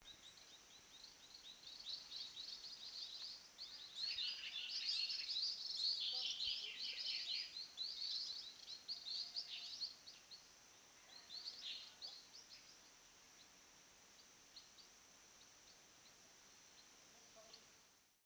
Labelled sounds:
White-rumped Munia (Lonchura striata)
- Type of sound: call
- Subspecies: swinhoei
- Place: Jianfengling Nature Reserve, Hainan Island, China
- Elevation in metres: 950
- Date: 2023-02-01 8:03